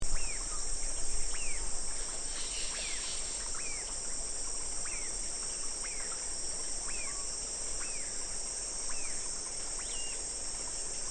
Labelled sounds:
Blue-throated Piping Guan (Pipile cumanensis)
- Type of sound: call
- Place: Manu Learning Center, Madre de Dios, Peru
- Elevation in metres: 500
- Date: 2011-06-07 16:23
- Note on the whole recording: repeated soft 'wheer' calls from bird moving along high branches in secondary forest